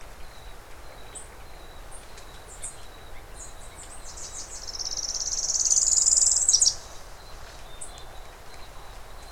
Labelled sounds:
Tropical Parula (Setophaga pitiayumi)
- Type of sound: song
- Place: Arraial do Cabo, Rio de Janeiro 0 -, Brazil
- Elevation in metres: 100
- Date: 2004-07-27 11:00